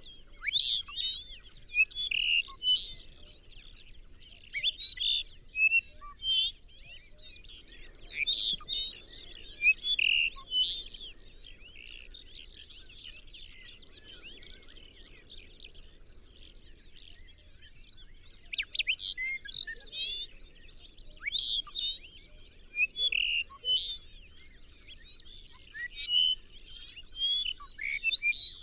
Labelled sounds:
Dupont's Lark (Chersophilus duponti)
- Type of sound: song